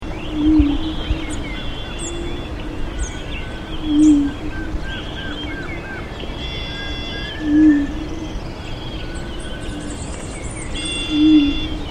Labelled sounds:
White-throated Quail-Dove (Zentrygon frenata)
- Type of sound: Song
- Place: Corani high, Cochabamba, Bolivia
- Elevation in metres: 2600
- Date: 1997-10-05 7:29
- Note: Bird was not seen